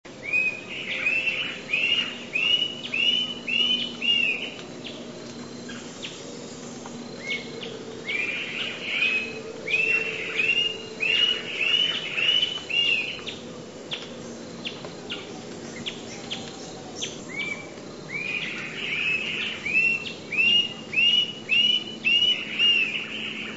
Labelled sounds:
Grey-hooded Attila (Attila rufus)
- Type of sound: song
- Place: Boraceia Biological Station, SP state, Brazil
- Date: 1997-09-06